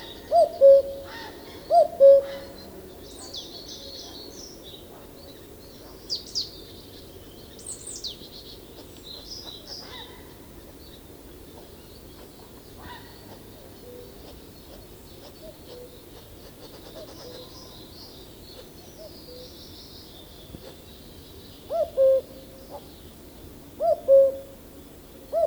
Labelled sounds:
Common Cuckoo (Cuculus canorus)
- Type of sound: song